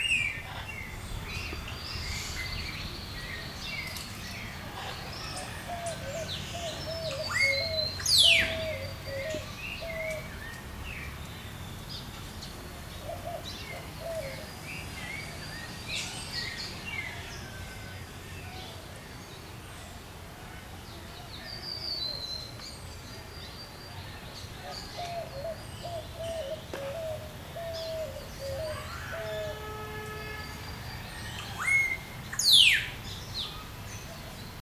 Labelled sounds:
Melodious Blackbird (Dives dives)
- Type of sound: song
- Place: Monjarás, Marcovia, Choluteca, Honduras
- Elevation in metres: 10
- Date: 2013-05-05 10:30